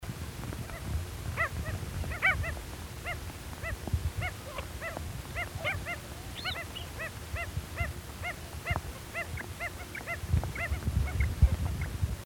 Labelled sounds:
White-backed Stilt (Himantopus melanurus)
- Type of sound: flight call
- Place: Jujuy: Lagunilla de Pozuelos, Argentina
- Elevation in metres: 3765
- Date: 2009-03-20
- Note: Tape ref. A 631-635